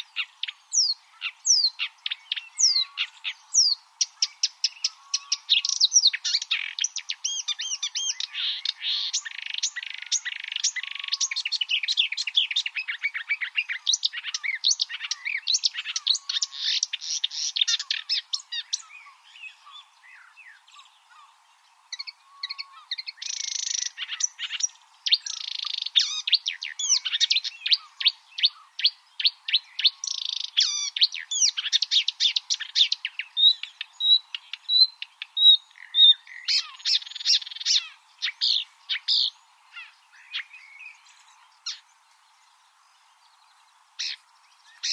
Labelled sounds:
Marsh Warbler (Acrocephalus palustris)
- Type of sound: song